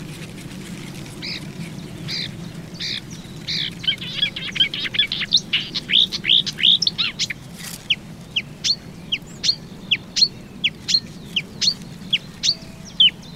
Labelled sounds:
Marsh Warbler (Acrocephalus palustris)
- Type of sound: song